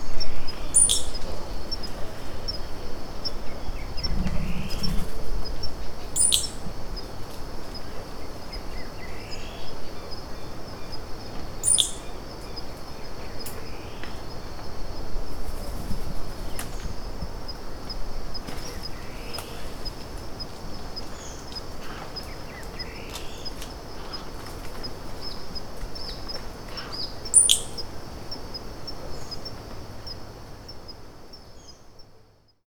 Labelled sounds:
Giant Cowbird (Molothrus oryzivorus)